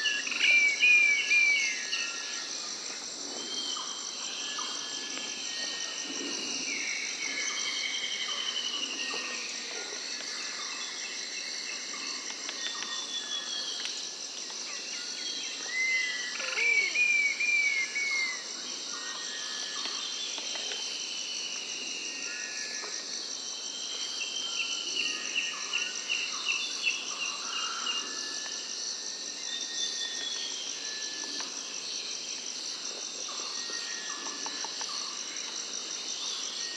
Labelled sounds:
Dusky-tailed Flatbill (Ramphotrigon fuscicauda)